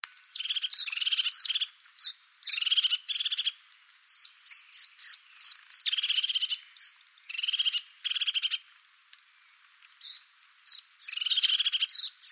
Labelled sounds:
European Crested Tit (Lophophanes cristatus)
- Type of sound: call
- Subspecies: mitratus
- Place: Le Chenit, Jura-Nord vaudois District, Vaud, Switzerland
- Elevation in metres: 1100
- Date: 2014-03-29 16:30